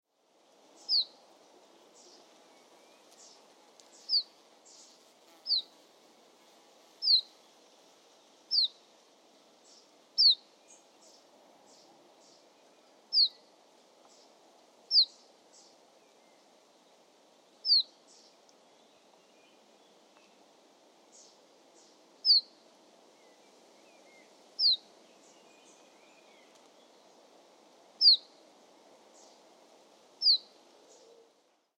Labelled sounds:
Iberian Chiffchaff (Phylloscopus ibericus)
- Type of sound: call
- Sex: male
- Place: A Selva Negra, Santiago de Compostela, A Coruña, Galicia, Spain
- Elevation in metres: 340
- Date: 2022-03-25 19:00